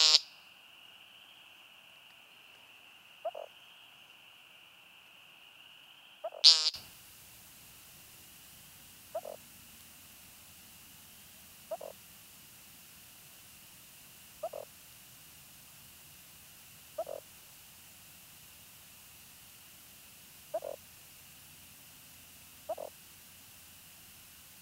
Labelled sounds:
American Woodcock (Scolopax minor)
- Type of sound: song